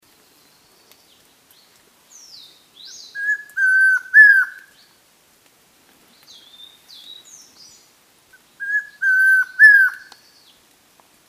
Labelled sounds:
Chestnut-crowned Antpitta (Grallaria ruficapilla)
- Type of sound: song
- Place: Mindo, Pichincha, Ecuador
- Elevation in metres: 1900
- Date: 2020-02-26 07:00